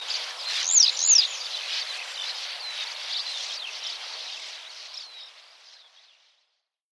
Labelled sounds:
Western Yellow Wagtail (Motacilla flava)
- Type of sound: flight call
- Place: Müntschemier, Erlach, Bern, Switzerland
- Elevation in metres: 460
- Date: 2017-07-08 07:30